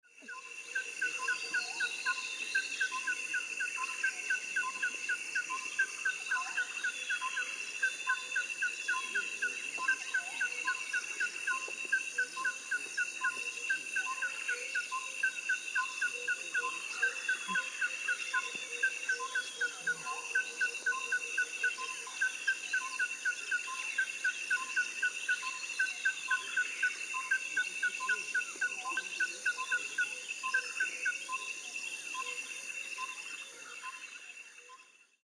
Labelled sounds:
Yellow-throated Tinkerbird (Pogoniulus subsulphureus)
- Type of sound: song
- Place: Nsuta Forest, Ghana
- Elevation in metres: 60
- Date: 2017-11-07 08:17